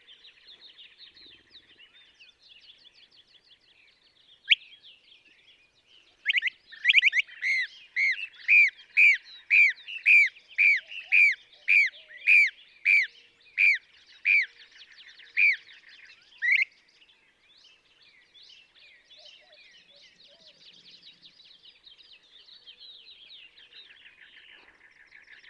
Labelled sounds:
Brown-crested Flycatcher (Myiarchus tyrannulus)
- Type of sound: call